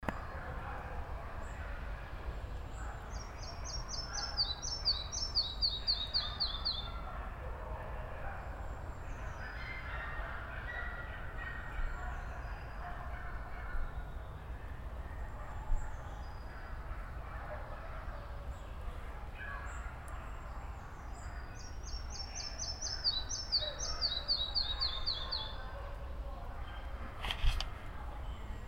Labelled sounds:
Red-breasted Flycatcher (Ficedula parva)
- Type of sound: song
- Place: Brukshundklubben, Ön, Umeå Municipality, Västerbottens län, Sweden
- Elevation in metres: 5
- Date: 2019-06-09 09:00